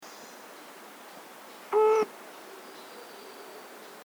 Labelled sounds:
Scaly Ground Roller (Geobiastes squamiger)
- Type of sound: song
- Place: Mantadia National Park, Moramanga, Toamasina, Madagascar
- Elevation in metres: 950
- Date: 2019-08-24